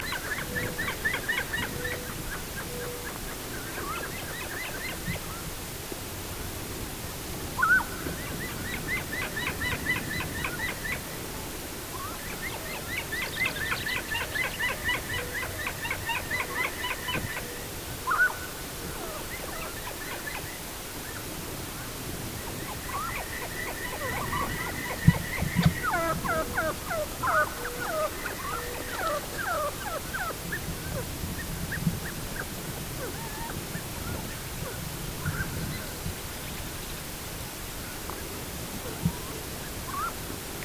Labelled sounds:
Mountain Quail (Oreortyx pictus)
- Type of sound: call
- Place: Mile 0.75, Upper Big Tujunga Canyon Road, San Gabriel Mountains, Los Angeles County, California, United States
- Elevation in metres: 1100
- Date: 2014-04-13 07:19
- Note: Recorded in an area of chaparral that burned in September 2009. Some of the area is still open. This area has a lot of chamise. Equipment: Olympus LS-10S, Sennheiser ME62, and a Telinga 22 inch dish. Amplified by 10 dB